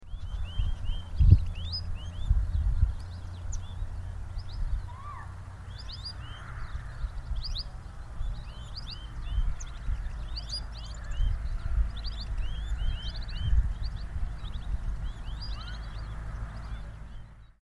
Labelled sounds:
Groundscraper Thrush (Turdus litsitsirupa)
- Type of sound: call, song
- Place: Gefersa Reservoir, Ethiopia
- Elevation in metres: 2500
- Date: 2010-05-08 08:00
- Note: 3-4 birds calling